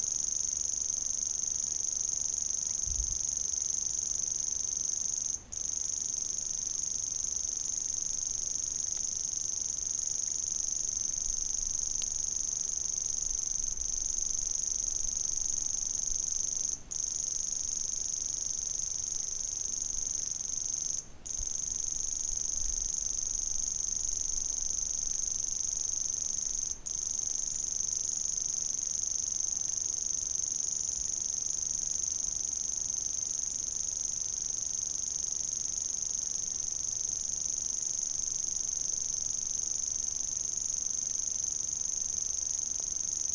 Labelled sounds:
Common Grasshopper Warbler (Locustella naevia)
- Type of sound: song